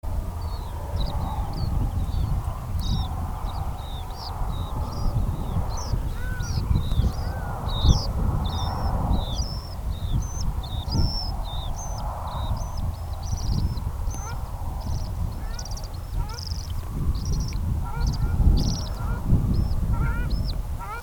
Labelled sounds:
Ruddy Shelduck (Tadorna ferruginea)
- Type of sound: flight call
- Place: Kazaly District, Kyzylorda Province, Kazakhstan
- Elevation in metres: 90
- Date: 2014-04-30 04:30